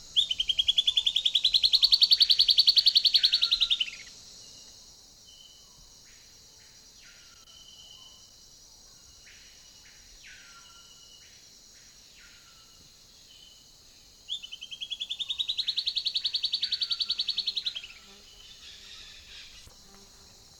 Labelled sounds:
Silvered Antbird (Sclateria naevia)